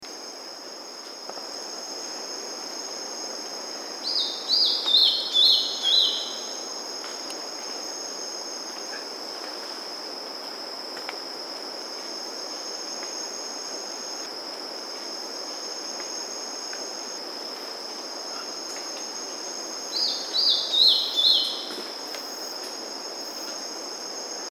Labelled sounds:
Yellow-bellied Longbill (Toxorhamphus novaeguineae)
- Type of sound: song
- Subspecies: novaeguineae
- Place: Batanta, beach nr Selat Sagawin, Raja Ampat, West Papua, Indonesia
- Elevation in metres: 20
- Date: 2013-07-31 12:24
- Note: The bird was seen very briefly and I am not 100% sure of the ID, only 95%